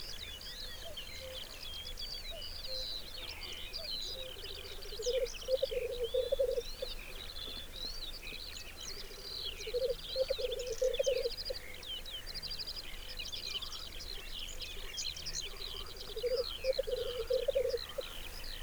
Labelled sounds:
Black Grouse (Lyrurus tetrix)
- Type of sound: song